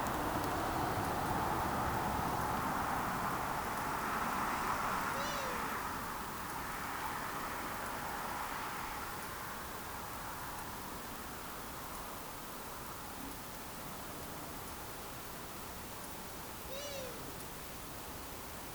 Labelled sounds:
Long-eared Owl (Asio otus)
- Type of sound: song